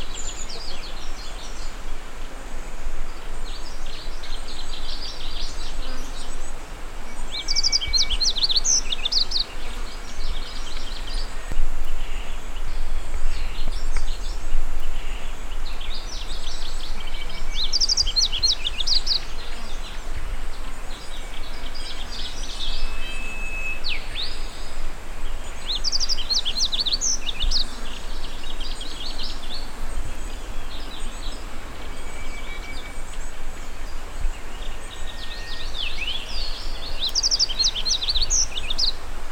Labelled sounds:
Yellow-throated Bunting (Emberiza elegans)
- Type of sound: song